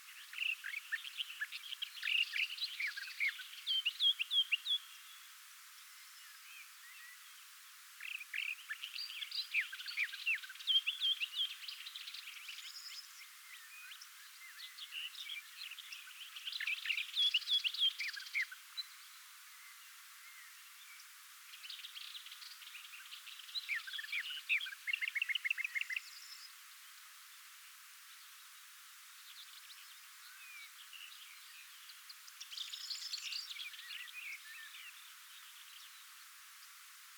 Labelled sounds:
Eastern Orphean Warbler (Curruca crassirostris)
- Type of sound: song